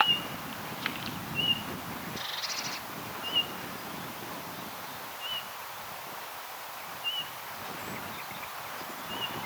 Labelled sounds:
Eurasian Bullfinch (Pyrrhula pyrrhula)
- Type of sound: call
- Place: East Goscote, Leicestershire, England, United Kingdom
- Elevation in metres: 60
- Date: 2020-03-26 15:22
- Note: Comments: N/A. Recording modifications: HPF 1000 Hz, 12 dB; normalised peak amplitude to -3.0 dB. Modified using Audacity. Recorded using Olympus LS-P1. Habitat (inc. vegetation and level): Trees planted near a road. Behaviour: N/A. Sex (with ID cues): N/A. Weather and other conditions: Sunny afternoon. Comments on other birds: Eurasian blue tit call in the middle of the recording